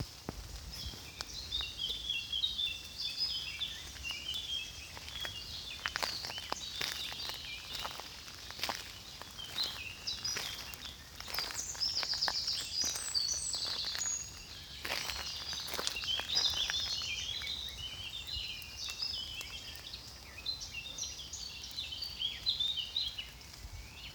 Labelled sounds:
Eurasian Blackcap (Sylvia atricapilla)
- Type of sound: call, song
- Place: Baden-Württemberg (near Freiburg im Breisgau), Freiburg, Baden-Württemberg, Germany
- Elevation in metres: 240
- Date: 2017-06-04 08:30
- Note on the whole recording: Opening in the forest track; Birds were not seen; Eurasian Blackcap; Common Chaffinch: Eurasian Nuthatch were seen/ heard earlier from this spot